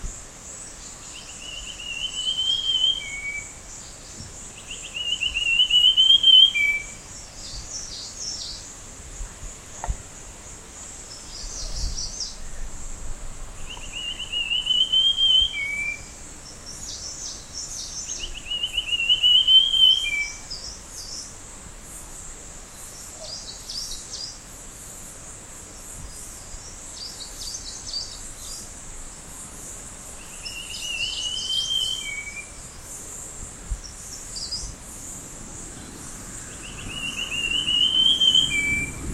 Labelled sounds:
Grey Sibia (Heterophasia gracilis)
- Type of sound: song
- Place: Old GS Road, Shillong, East Khasi Hills, Meghalaya, India
- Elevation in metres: 1300
- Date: 2015-10-04 15:30